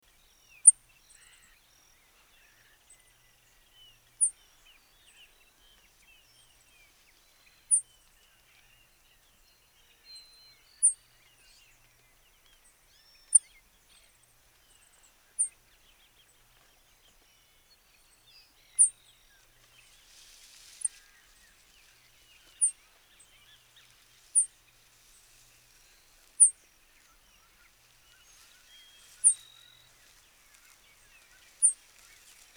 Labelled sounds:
Black-masked Finch (Coryphaspiza melanotis)
- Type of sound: call
- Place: Barba Azul Nature Reserve, Beni, Bolivia
- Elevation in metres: 150
- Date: 2014-09-12 06:30
- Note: calls in response to playback from a bird perched on top of a small bush in extensive, tall grasslands with a smattering of bushes